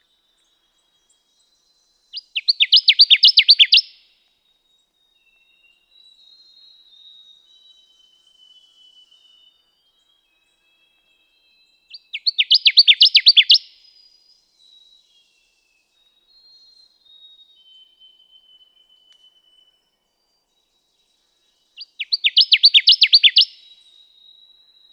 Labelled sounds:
Connecticut Warbler (Oporornis agilis)
- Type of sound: song